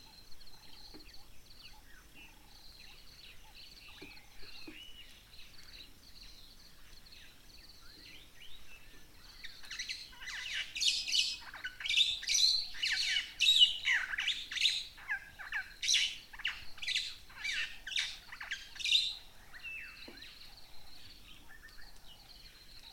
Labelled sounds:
Rüppell's Starling (Lamprotornis purpuroptera)
- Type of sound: dawn song